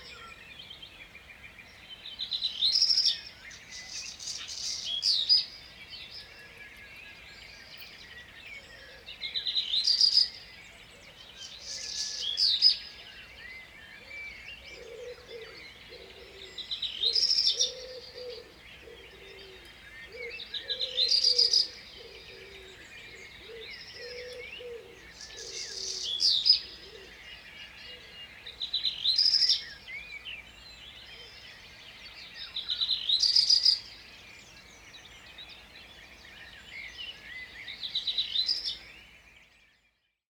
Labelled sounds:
Black Redstart (Phoenicurus ochruros)